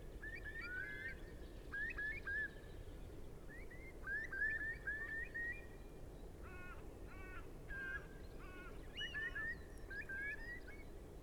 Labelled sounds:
Eurasian Curlew (Numenius arquata)